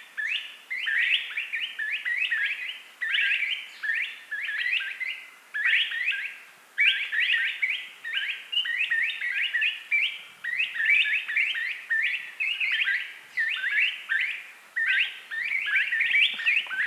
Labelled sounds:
Blue-backed Manakin (Chiroxiphia pareola)
- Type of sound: chorus